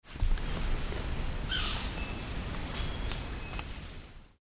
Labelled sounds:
Long-billed Honeyeater (Melilestes megarhynchus)
- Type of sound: call
- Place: Carrington Headwaters, Western Province, Papua New Guinea
- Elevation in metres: 920
- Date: 2008-02-21 7:45